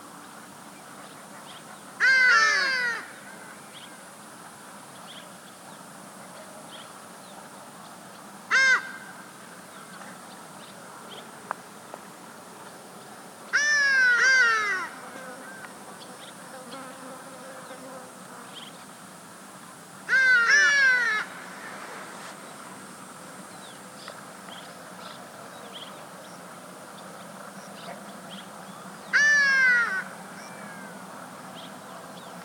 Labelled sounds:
Hadada Ibis (Bostrychia hagedash)
- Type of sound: call